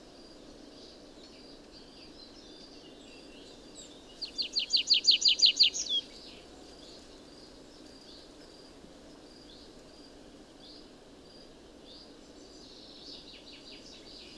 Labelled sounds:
Tree Pipit (Anthus trivialis)
- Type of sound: song